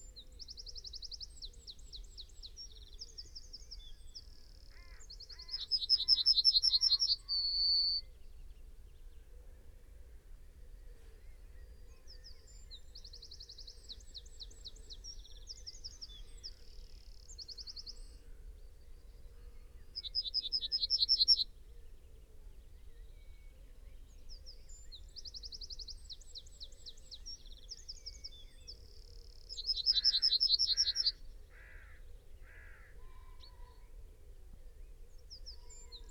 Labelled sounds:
Yellowhammer (Emberiza citrinella)
- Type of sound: song